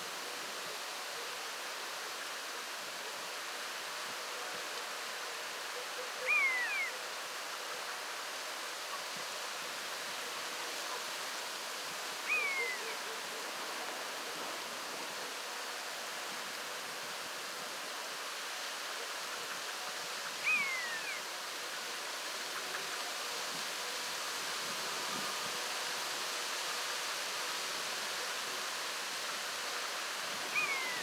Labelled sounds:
Common Buzzard (Buteo buteo)
- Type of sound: call